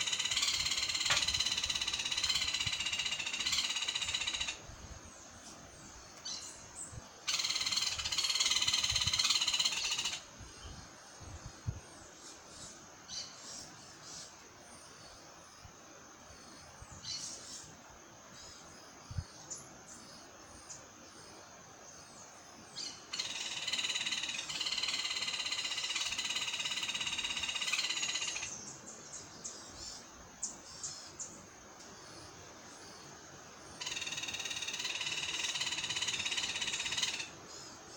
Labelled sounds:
Red-crowned Woodpecker (Melanerpes rubricapillus)
- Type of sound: song